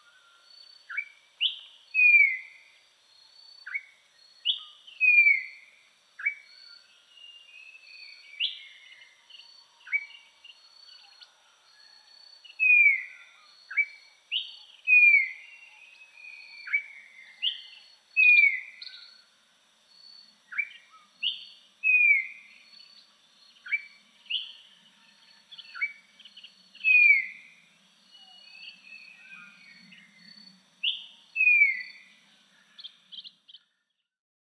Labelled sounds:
Horsfield's Babbler (Malacocincla sepiaria)
- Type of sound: song